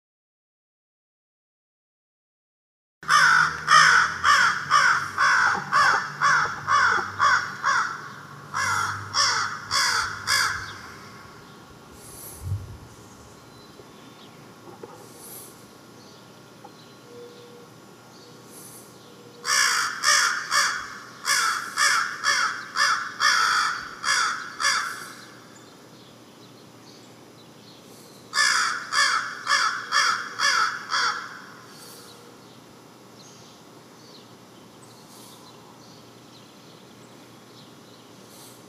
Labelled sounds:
American Crow (Corvus brachyrhynchos)
- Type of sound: call
- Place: Jamestown, Chautauqua County, New York, United States
- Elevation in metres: 460
- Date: 2020-05-23 06:00
- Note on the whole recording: 2 birds calling in very close proximity to each other. Normalized to -3db. High Pass filter at 250hz & Moderate Noise Reduction Used